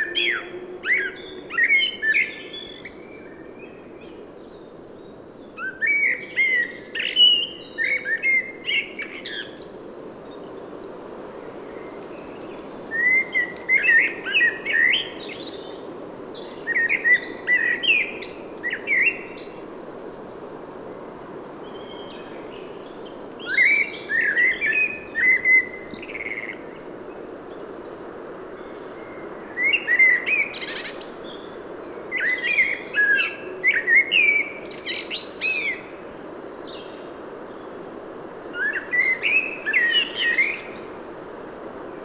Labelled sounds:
Common Blackbird (Turdus merula)
- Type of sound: song